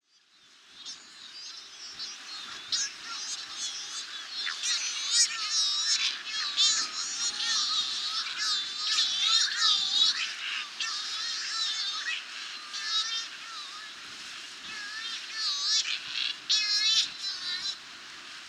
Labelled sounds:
Scopoli's Shearwater (Calonectris diomedea)
- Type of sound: call
- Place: Bonifacio, Corse-du-Sud, Corse, France
- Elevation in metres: 10
- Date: 2021-06-29 00:00